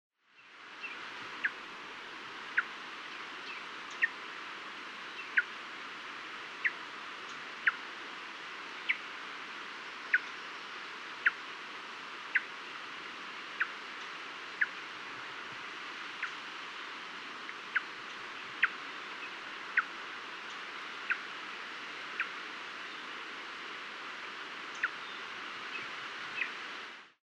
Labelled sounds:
Varied Thrush (Ixoreus naevius)
- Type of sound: call
- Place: Exit Glacier road, Seward, Kenai Peninsula Borough, Alaska, United States
- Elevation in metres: 70
- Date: 2016-06-04 18:00